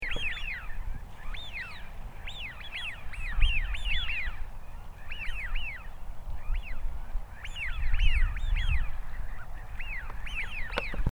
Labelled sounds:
Eurasian Wigeon (Mareca penelope)
- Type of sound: call
- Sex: male
- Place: Great Britain, Rutland, England, United Kingdom
- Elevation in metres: 90
- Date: 2020-01-23 14:00
- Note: Calls from males of flock on water